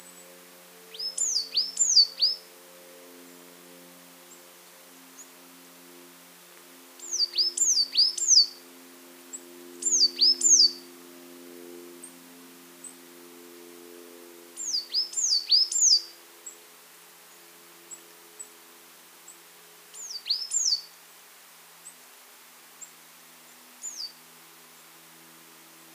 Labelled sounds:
Coal Tit (Periparus ater)
- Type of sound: song
- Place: La Jacetania (near Villanúa), Huesca, Aragón, Spain
- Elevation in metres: 1700
- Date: 2020-08-31 11:30